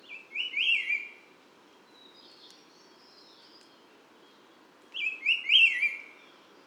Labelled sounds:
White-whiskered Laughingthrush (Trochalopteron morrisonianum)
- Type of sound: song
- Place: Guanwu, Taiwan
- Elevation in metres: 2300
- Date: 2020-06-11 07:00